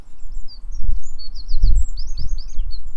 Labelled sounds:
Eurasian Wren (Troglodytes troglodytes)
- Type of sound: song
- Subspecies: troglodytes
- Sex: male
- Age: adult
- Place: Sully, Vale of Glamorgan, Wales, United Kingdom
- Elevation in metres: 0
- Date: 2017-06-29 12:30